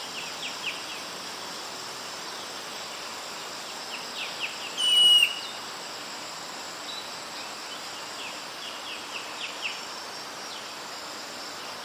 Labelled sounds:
Silver-breasted Broadbill (Serilophus lunatus)
- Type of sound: call